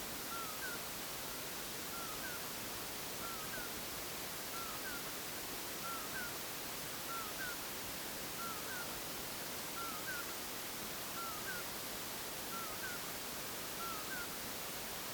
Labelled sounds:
Common Poorwill (Phalaenoptilus nuttallii)
- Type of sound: song